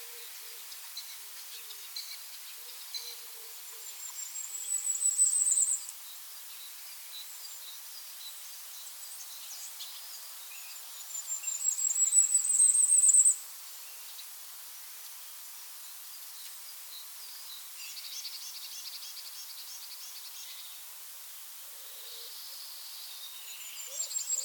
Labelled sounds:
Common Firecrest (Regulus ignicapilla)